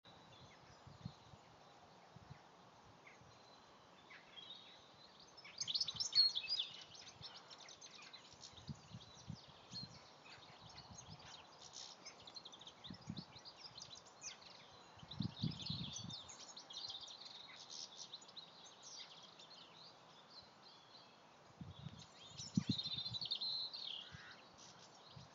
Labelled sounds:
European Goldfinch (Carduelis carduelis)
- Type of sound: song
- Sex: male
- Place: Empingham, Rutland, England, United Kingdom
- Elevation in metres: 70
- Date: 2019-02-04 13:37
- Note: Unmodified recording of bird singing from low tree